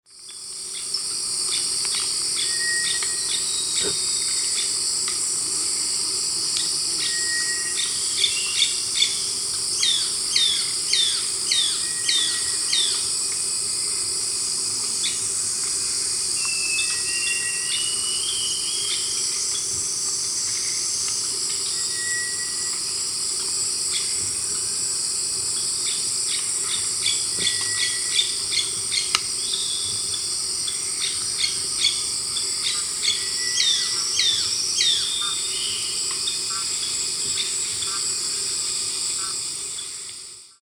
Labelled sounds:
Ochre-bellied Flycatcher (Mionectes oleagineus)
- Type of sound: call
- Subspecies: oleagineus
- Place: Sucumbíos: 'Sacha Lodge', n bank Río Napo, Ecuador
- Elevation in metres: 230
- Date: 1995-02-12 10:30